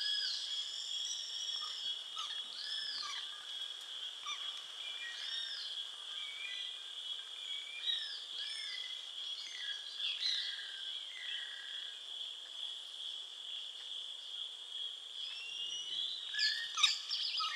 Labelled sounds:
Guira Cuckoo (Guira guira)